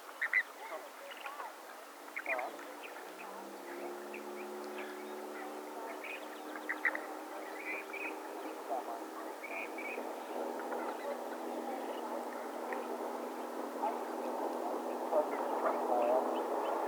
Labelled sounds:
Western Grebe (Aechmophorus occidentalis)
- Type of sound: song